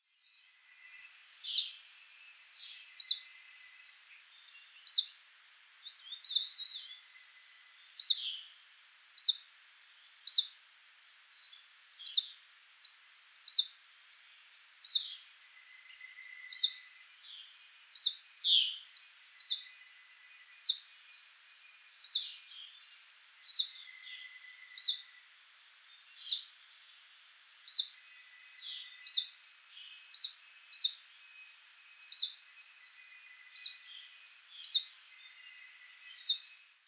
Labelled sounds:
Ashy-throated Warbler (Phylloscopus maculipennis)
- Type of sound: call, song
- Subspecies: maculipennis
- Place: Phou Sam Soum, Xiangkhouang, Laos
- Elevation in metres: 2400
- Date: 2022-04-09 10:15